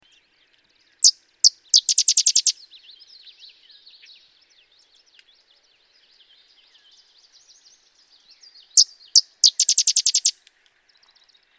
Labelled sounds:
Sedge Wren (Cistothorus stellaris)
- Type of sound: song
- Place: Stone Lake Road, St. Louis Co., Minnesota, United States
- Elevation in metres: 400
- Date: 2012-06-06 20:00
- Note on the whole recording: natural vocalization; songs from a bird in a wet grassy meadow lined by alders. Bird not seen while singing but was seen shortly thereafter